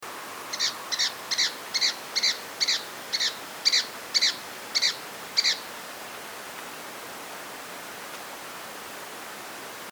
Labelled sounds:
Rufous-breasted Chat-Tyrant (Ochthoeca rufipectoralis)
- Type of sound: song
- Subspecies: obfuscata
- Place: Tapichalaca NR, Zamora Chinchipe, Ecuador
- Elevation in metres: 2600
- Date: 2018-03-30